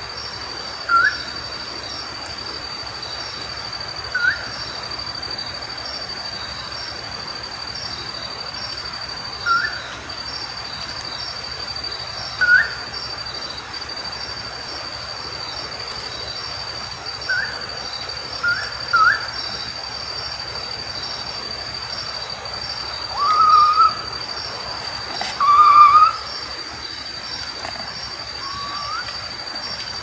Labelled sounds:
Short-tailed Nighthawk (Lurocalis semitorquatus)